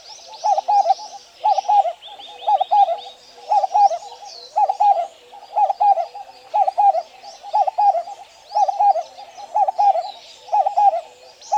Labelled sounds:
Vinaceous Dove (Streptopelia vinacea)
- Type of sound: song